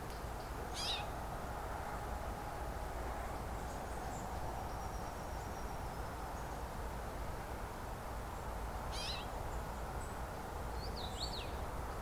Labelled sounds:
Common Rosefinch (Carpodacus erythrinus)